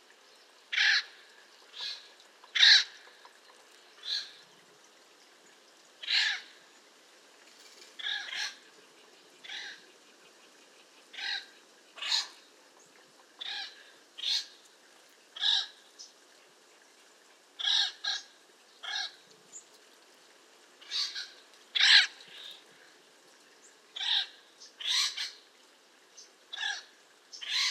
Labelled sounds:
Acorn Woodpecker (Melanerpes formicivorus)
- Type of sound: alarm call